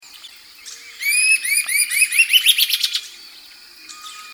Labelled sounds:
Red-billed Scythebill (Campylorhamphus trochilirostris)
- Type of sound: song
- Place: Fazenda Renova, Taguatinga, Tocantins, Brazil
- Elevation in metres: 480
- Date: 2019-11-01 05:30